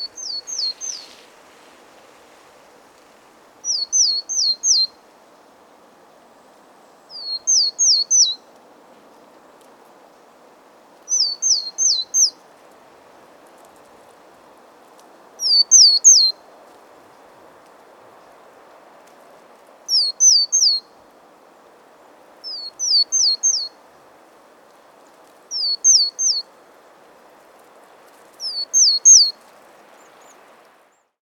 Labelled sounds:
Willow Tit (Poecile montanus)
- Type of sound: song